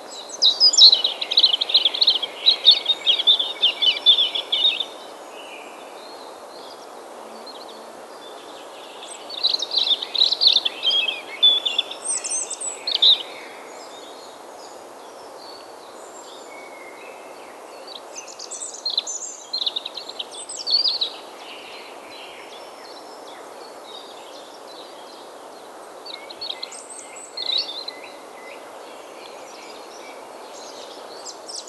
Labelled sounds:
European Robin (Erithacus rubecula)
- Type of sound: song